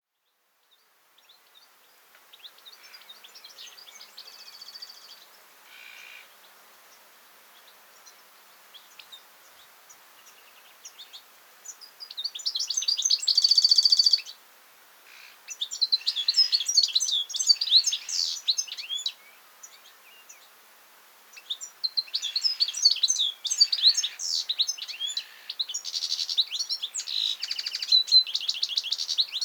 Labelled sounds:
European Goldfinch (Carduelis carduelis)
- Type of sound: call, song
- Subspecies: parva
- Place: Valle del Guadiato (near Villaviciosa de Córdoba), Córdoba, Andalucía, Spain
- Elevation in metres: 320
- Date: 2022-05-26